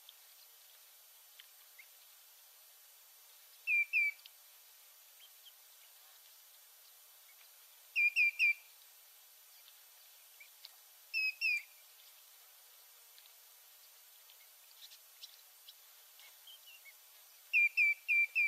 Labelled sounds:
Common Greenshank (Tringa nebularia)
- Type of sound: call